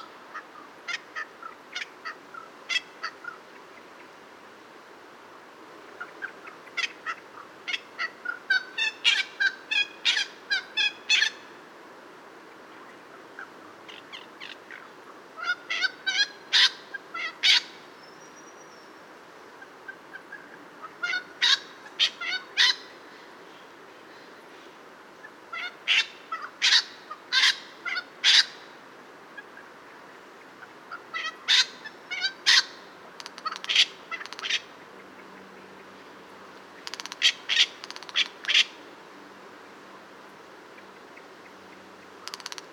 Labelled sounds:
Little Wattlebird (Anthochaera chrysoptera)
- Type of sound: song